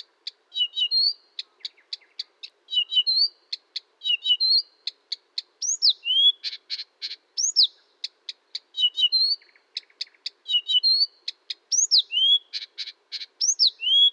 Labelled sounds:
Blyth's Reed Warbler (Acrocephalus dumetorum)
- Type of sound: song